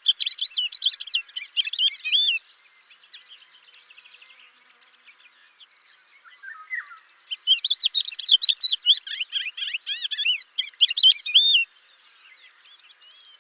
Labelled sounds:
Thekla's Lark (Galerida theklae)
- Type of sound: song